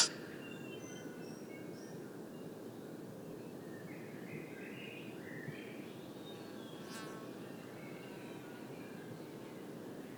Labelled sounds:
Tui (Prosthemadera novaeseelandiae)
- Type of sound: song